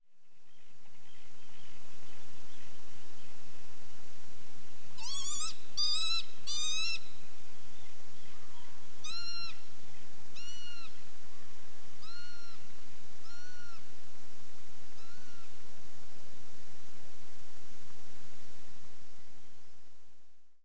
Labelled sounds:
Northern Lapwing (Vanellus vanellus)
- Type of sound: call, flight call
- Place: Landsort, Nynäshamn Municipality, Stockholms län, Sweden
- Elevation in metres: 10
- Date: 2022-07-19 07:30